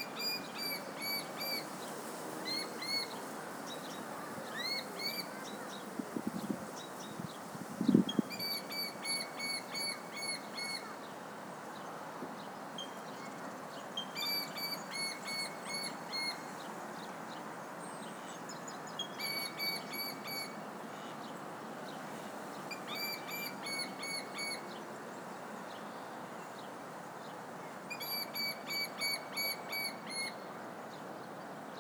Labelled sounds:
Little Grebe (Tachybaptus ruficollis)